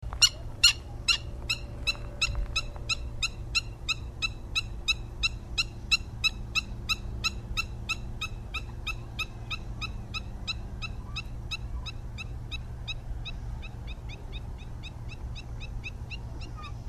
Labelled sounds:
Black-winged Stilt (Himantopus himantopus)
- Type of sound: call
- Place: Ria de Alvor, Mexilhoeira Grande, Portimão, Faro, Portugal
- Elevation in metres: 0
- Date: 2017-08-16 11:49